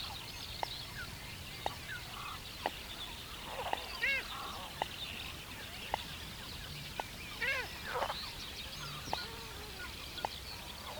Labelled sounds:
Eurasian Coot (Fulica atra)